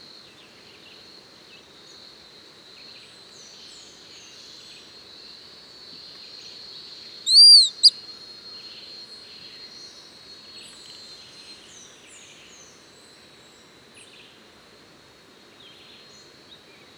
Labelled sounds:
Rufous-thighed Kite (Harpagus diodon)
- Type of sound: call